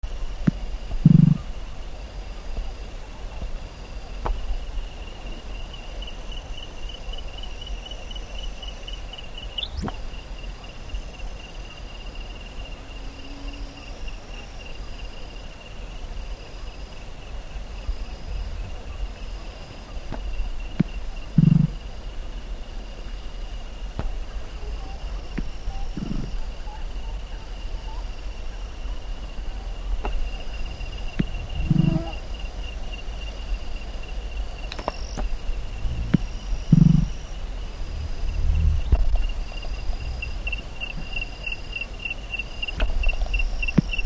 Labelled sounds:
White-winged Nightjar (Eleothreptus candicans)
- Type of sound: song
- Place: Aguará Ñu, Canindeyú, Paraguay
- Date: 1997-11-14
- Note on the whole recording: The wings of flying moths are also heard